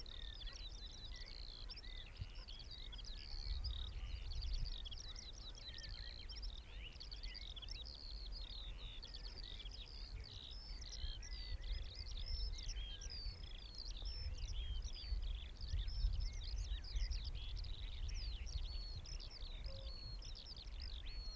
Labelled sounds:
Eurasian Skylark (Alauda arvensis)
- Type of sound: song
- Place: Gmina Góra (near Radosław), górowski, Dolnośląskie, Poland
- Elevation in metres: 80
- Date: 2020-04-12 18:40